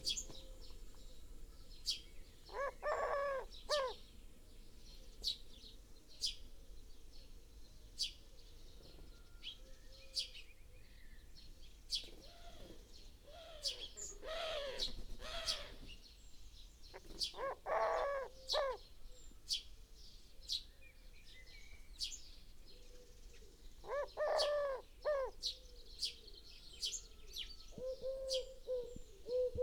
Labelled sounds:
Eurasian Collared Dove (Streptopelia decaocto)
- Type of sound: call, flight call, song
- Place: Ryedale District (near Helperthorpe), North Yorkshire, England, United Kingdom
- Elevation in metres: 80
- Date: 2015-06-12 05:49